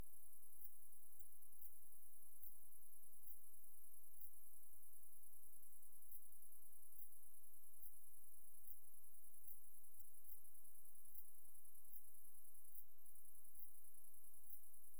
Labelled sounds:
Speckled Bush-cricket (Leptophyes punctatissima)
- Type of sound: calling song
- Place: Plasmolen, Riethorsterweg, Netherlands
- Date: 2020-08-21 22:42